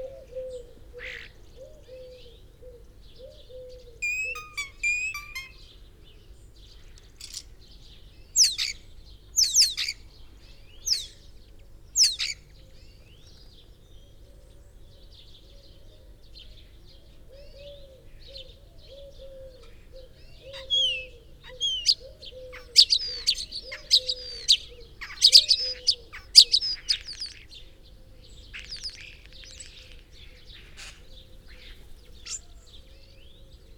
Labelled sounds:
Common Starling (Sturnus vulgaris)